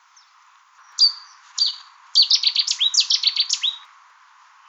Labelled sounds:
Cetti's Warbler (Cettia cetti)
- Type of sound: song
- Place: Lelystad, Lelystad, Flevoland, Netherlands
- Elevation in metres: 0
- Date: 2015-04-06 14:24